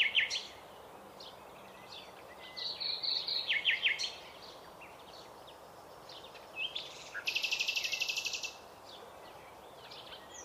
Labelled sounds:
Common Nightingale (Luscinia megarhynchos)
- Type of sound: song